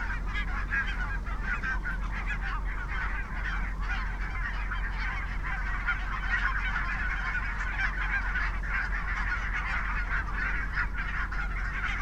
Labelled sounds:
Barnacle Goose (Branta leucopsis)